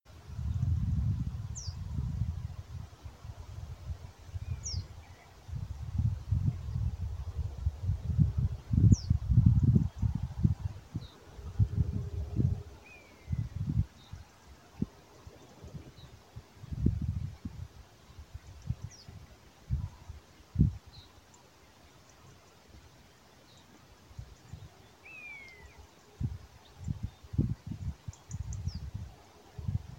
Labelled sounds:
Common Reed Bunting (Emberiza schoeniclus)
- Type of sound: call, flight call
- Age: adult
- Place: Kupina, Velika Kopanica, Općina Oprisavci, Brod-Posavina County, Croatia
- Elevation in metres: 80
- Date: 2021-11-09 11:30
- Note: flying over